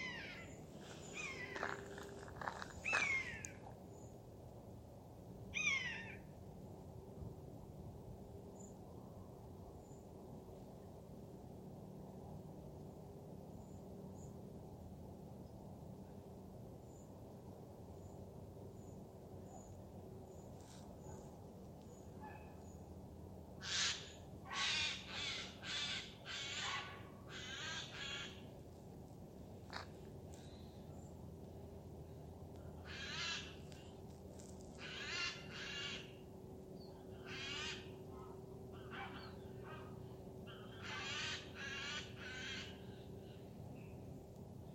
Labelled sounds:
Eurasian Jay (Garrulus glandarius)